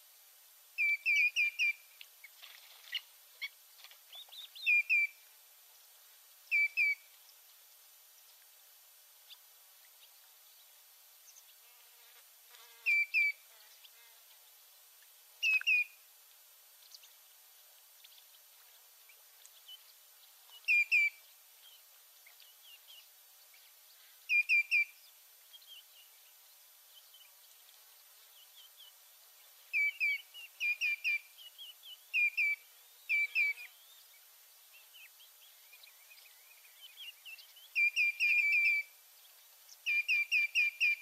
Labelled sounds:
Common Greenshank (Tringa nebularia)
- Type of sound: call